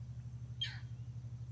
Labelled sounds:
Striated Heron (Butorides striata)
- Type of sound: call
- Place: Piedras Blancas, La Paz Department, Entre Ríos, Entre Rios, Argentina
- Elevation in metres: 20
- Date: 2022-02-23 18:00